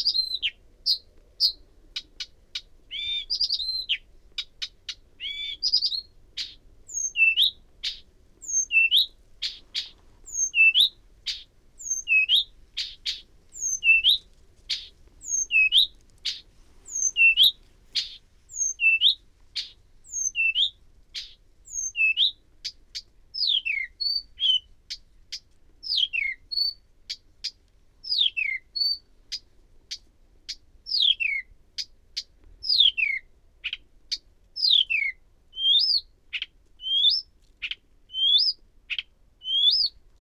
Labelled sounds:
Blyth's Reed Warbler (Acrocephalus dumetorum)